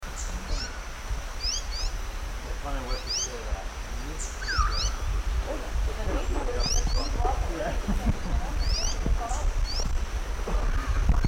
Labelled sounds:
Papuan White-eye (Zosterops novaeguineae)
- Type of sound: call
- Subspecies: oreophilus
- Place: Boana, Morobe Province, Papua New Guinea
- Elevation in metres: 890
- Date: 1996-08-17
- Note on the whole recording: Reference: NG6-7: 13:00-14:38